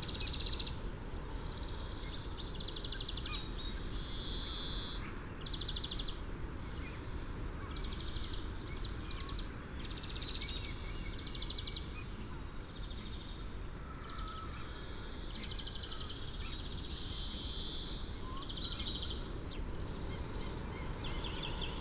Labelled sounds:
Common Sandpiper (Actitis hypoleucos)